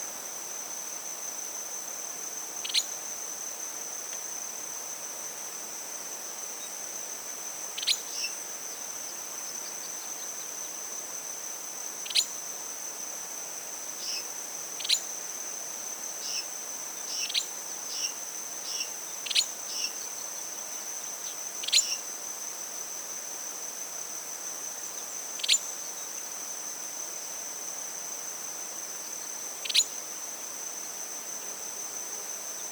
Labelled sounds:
Brown-and-yellow Marshbird (Pseudoleistes virescens)
- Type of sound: call
- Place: Jaguaruna, Santa Catarina, Brazil
- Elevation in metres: 10
- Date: 2016-03-19 07:00